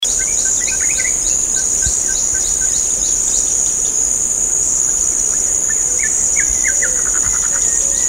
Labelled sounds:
Western Nicator (Nicator chloris)
- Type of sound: song
- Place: Antwikwaa, Kakum National Park, Ghana
- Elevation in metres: 100
- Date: 2010-03-03